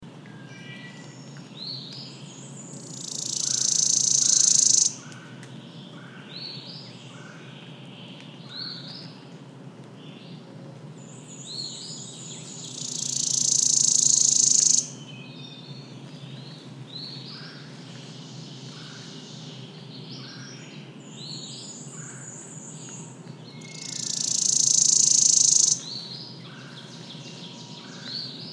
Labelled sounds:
Worm-eating Warbler (Helmitheros vermivorum)
- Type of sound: song
- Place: Skinner State Park (near Hadley), Hampshire County, Massachusetts, United States
- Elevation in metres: 280
- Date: 2019-05-31 10:00